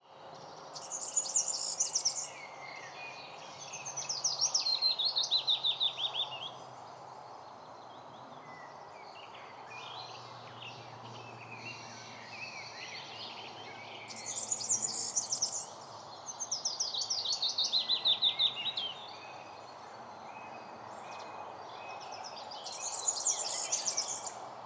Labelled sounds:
European Serin (Serinus serinus)
- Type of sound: song
- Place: Furuboda, Kristianstad Municipality, Skåne län, Sweden
- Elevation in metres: 10
- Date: 2019-05-28 08:00